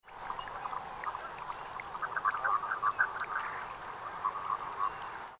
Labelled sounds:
Common Merganser (Mergus merganser)
- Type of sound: call
- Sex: male
- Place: Marlborough (near Green Lane), Montgomery, Pennsylvania, United States
- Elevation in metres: 110
- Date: 2014-03-15 09:30